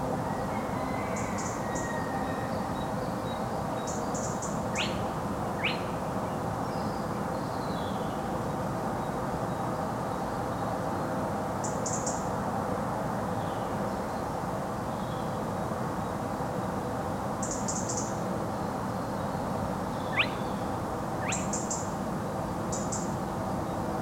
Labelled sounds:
Spotted Crake (Porzana porzana)
- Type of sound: nocturnal flight call
- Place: Villeneuve-d'Ascq, Nord, Hauts-de-France, France
- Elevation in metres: 40
- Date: 2019-04-17 04:43